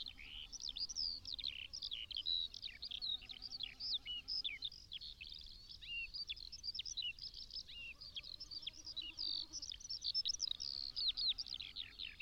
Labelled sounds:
Common Snipe (Gallinago gallinago)